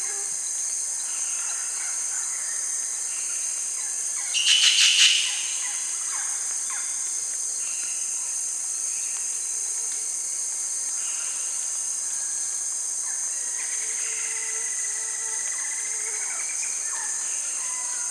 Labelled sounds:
Short-tailed Parrot (Graydidascalus brachyurus)
- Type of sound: call